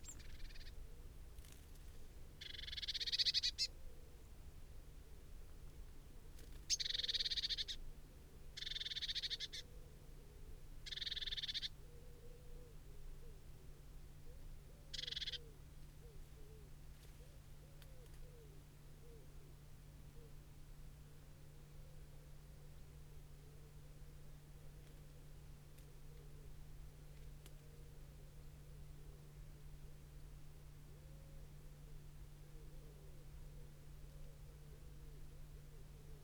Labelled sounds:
Eurasian Blue Tit (Cyanistes caeruleus)
- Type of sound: call
- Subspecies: obscurus
- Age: adult
- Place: Ryedale District (near West Lutton), North Yorkshire, England, United Kingdom
- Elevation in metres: 100
- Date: 2021-08-24 06:42